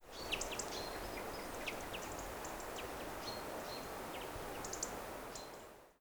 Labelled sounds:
Common Chaffinch (Fringilla coelebs)
- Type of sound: flight call
- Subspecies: spodiogenys
- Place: Forêt de Rafraf, Rafraf, Ras Jebel, Gouvernorat de Bizerte, Tunisia
- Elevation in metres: 40
- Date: 2015-11-11 16:50
- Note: F. c. coelebs calls in the background